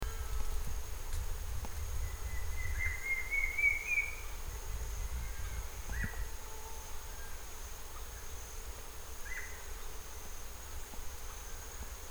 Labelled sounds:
Speckle-breasted Antpitta (Cryptopezus nattereri)
- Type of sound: song
- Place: Forestal Belga (Cruce Caballero), San Pedro, Misiones, Argentina
- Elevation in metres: 420
- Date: 2019-10-11 10:00
- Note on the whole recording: BLL516-51 "AVES ARGENTINAS/AOP Inventario Fauna"